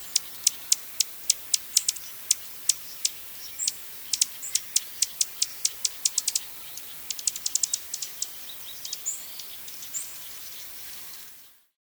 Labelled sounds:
Anna's Hummingbird (Calypte anna)
- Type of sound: call